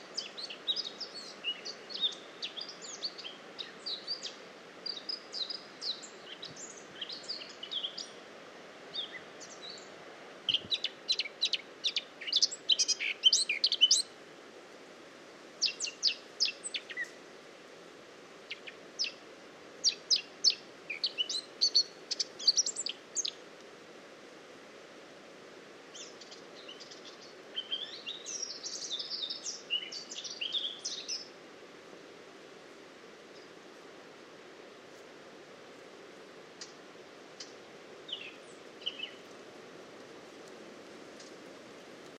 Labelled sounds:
Eurasian Blackcap (Sylvia atricapilla)